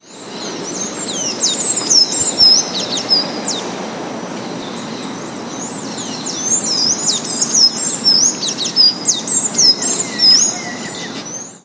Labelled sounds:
Sayaca Tanager (Thraupis sayaca)
- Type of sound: song
- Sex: male
- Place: Parque Alfredo Volpi, São Paulo city, SP, Brazil
- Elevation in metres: 750
- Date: 2012-12-08 08:00